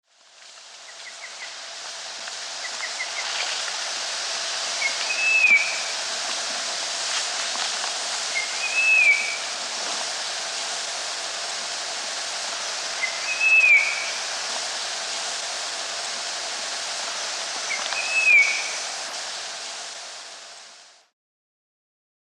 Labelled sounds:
White-lored Oriole (Oriolus albiloris)
- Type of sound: song
- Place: Angat, Luzon, Philippines